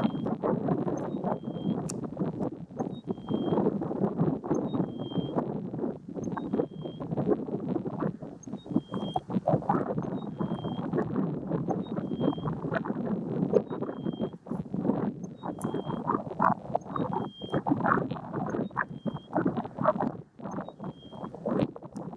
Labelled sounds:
Bar-tailed Lark (Ammomanes cinctura)
- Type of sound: song